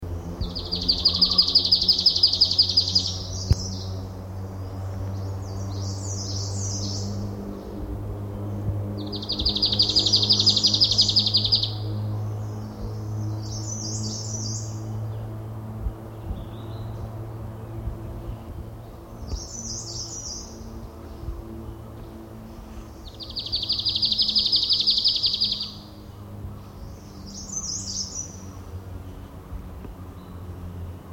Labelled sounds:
Hume's Treecreeper (Certhia manipurensis)
- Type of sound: song
- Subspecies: shanensis
- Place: Tambon Ban Luang, Amphoe Chom Thong, Chang Wat Chiang Mai, Thailand
- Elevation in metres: 2600
- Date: 1994-12-28 10:00